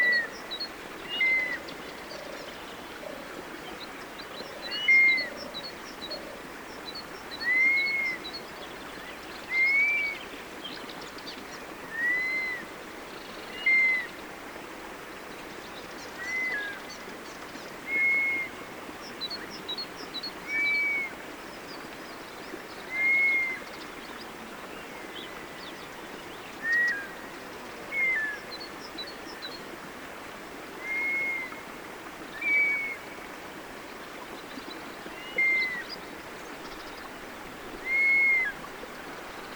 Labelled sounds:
Short-toed Snake Eagle (Circaetus gallicus)